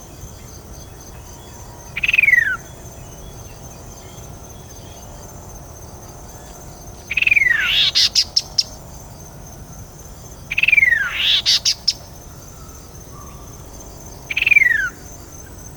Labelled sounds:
Chestnut-capped Babbler (Timalia pileata)